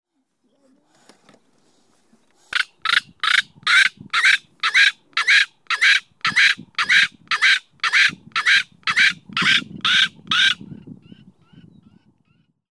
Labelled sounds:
Northern Black Korhaan (Afrotis afraoides)
- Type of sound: song
- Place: Rietvlei Nature Reserve, South Africa
- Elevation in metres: 1500
- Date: 2016-12-30 09:00
- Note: One sequence from a male standing near the car in short grassland. A similar call is also given in the conspicuous display flight